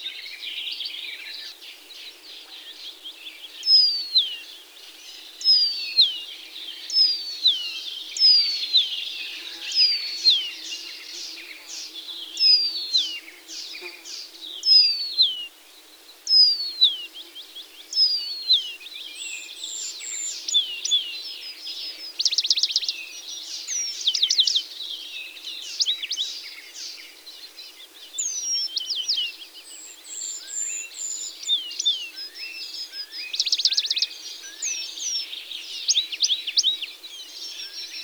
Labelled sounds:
Eurasian Penduline Tit (Remiz pendulinus)